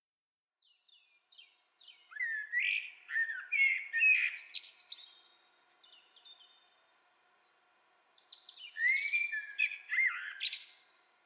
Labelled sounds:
Common Blackbird (Turdus merula)
- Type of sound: dawn song
- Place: Essen-Werden, Ruhrgebiet, Nordrhein-Westfalen, Germany
- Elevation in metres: 80
- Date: 2018-03-31 05:22